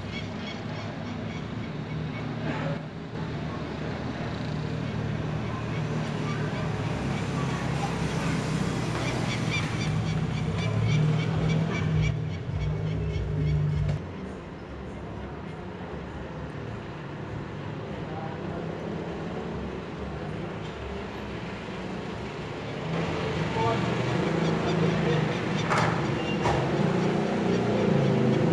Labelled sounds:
Peregrine Falcon (Falco peregrinus)
- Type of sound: flight call